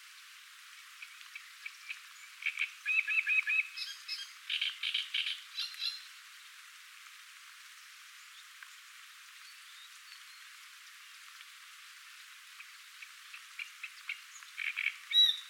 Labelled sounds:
Great Reed Warbler (Acrocephalus arundinaceus)
- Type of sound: song
- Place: Gmina Sanok (near Sanok), Powiat sanocki, Podkarpackie, Poland
- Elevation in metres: 280
- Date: 2019-05-29 11:00